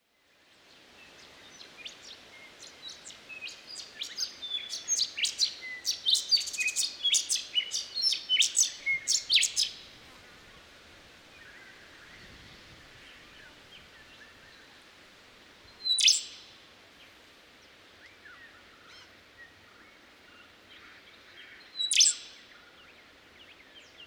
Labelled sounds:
Rufous Songlark (Cincloramphus mathewsi)
- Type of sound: song
- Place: Backyamma State Forest, Daroobalgie, New South Wales, Australia
- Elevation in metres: 260
- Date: 2013-09-19 08:30